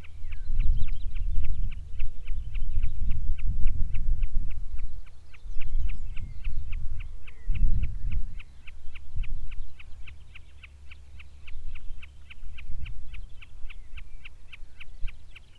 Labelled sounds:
Common Snipe (Gallinago gallinago)
- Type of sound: song